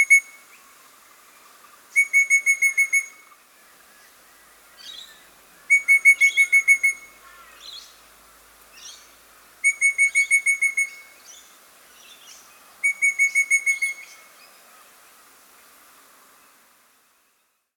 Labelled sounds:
Pale-headed Rosella (Platycercus adscitus)
- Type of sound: call